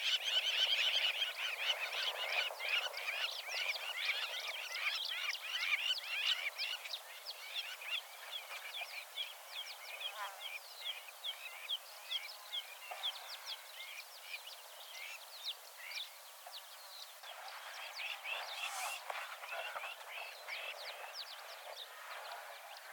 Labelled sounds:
Crowned Lapwing (Vanellus coronatus)